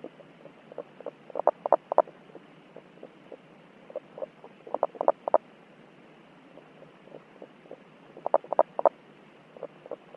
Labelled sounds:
Common Spadefoot (Pelobates fuscus)
- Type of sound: advertisement call